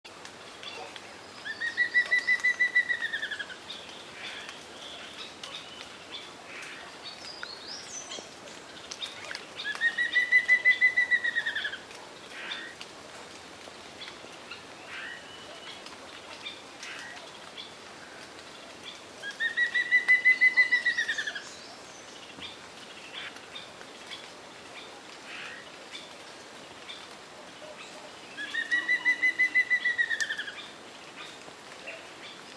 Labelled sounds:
Spot-breasted Antvireo (Dysithamnus stictothorax)
- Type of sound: song
- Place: Juiz de Fora, Minas Gerais, Brazil
- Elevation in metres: 700
- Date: 2012-11-03 08:00